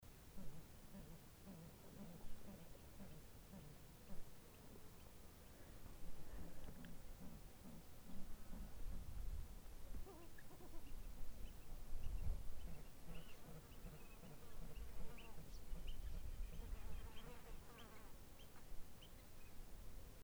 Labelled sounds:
Red-fronted Coot (Fulica rufifrons)
- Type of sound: song
- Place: A 4 km al SW de Abra Pampa, Jujuy, Argentina
- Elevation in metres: 3500
- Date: 2012-02-13 09:00